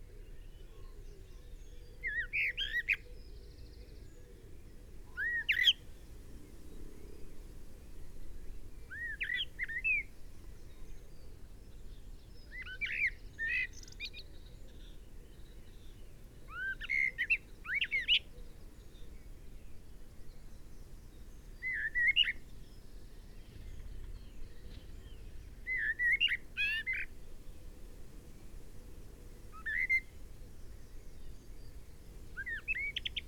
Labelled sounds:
Common Blackbird (Turdus merula)
- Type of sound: song